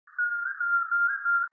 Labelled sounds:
Long-tailed Manakin (Chiroxiphia linearis)
- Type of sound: song
- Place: Santa Rosa National Park, Costa Rica